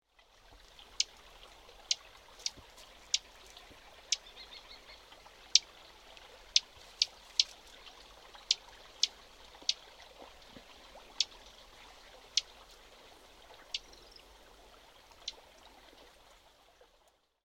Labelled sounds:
Dusky Warbler (Phylloscopus fuscatus)
- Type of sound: call
- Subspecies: fuscatus
- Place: Khurkh Bird Ringing Station, Binder, Khentii, Mongolia
- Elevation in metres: 1100
- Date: 2022-08-26 06:00